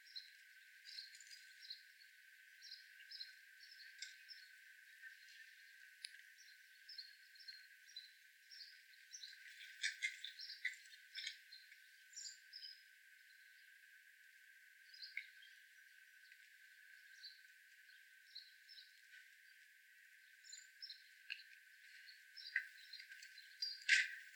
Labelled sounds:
Eurasian Tree Sparrow (Passer montanus)
- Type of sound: song